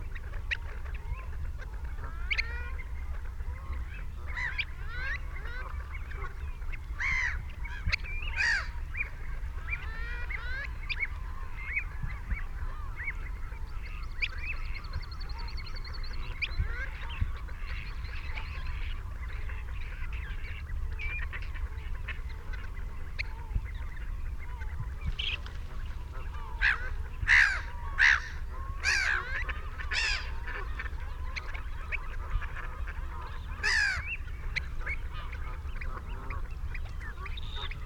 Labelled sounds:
Pied Avocet (Recurvirostra avosetta)
- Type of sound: call
- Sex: female, male
- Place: Suffolk Coastal District (near Gedgrave), Suffolk, England, United Kingdom
- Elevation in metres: 0
- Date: 2002-03-25 05:49
- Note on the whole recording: Avocet colony calls soundscape ... RSPB Havergate Island ... Belpers Lagoon ... not filtered ... parabolic ... time edited